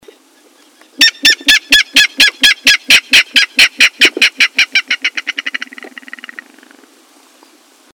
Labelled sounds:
Clapper Rail (Rallus crepitans)
- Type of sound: aggressive 'chuff' series
- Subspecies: saturatus
- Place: E of Sabine River Bridge, Cameron Par., LA, United States
- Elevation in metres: 1
- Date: 2011-05-05 17:30